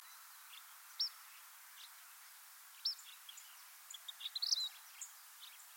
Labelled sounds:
Scarlet Flycatcher (Pyrocephalus rubinus)
- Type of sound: call, song
- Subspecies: flammeus
- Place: Ahakhav Tribal Preserve, Parker, Arizona, United States
- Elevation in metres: 110
- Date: 2013-03-01 08:00
- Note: Two calls and one song phrase from a male actively foraging near his apparent mate in an open mesquite patch. Vocalizations given from a perch